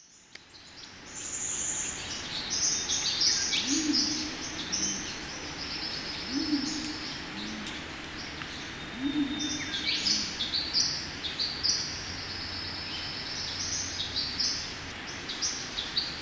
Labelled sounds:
White-headed Pigeon (Columba leucomela)
- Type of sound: call
- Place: Way Way, New South Wales, Australia
- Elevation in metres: 130
- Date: 2013-06-04 10:00